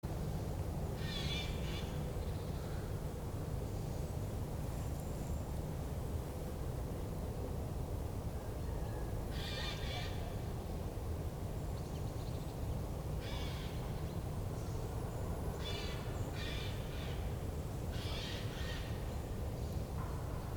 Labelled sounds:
Eurasian Jay (Garrulus glandarius)
- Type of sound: call
- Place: Zvenigovsky District, Mari El Republic, Russian Federation
- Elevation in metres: 90
- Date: 2013-09-21 09:00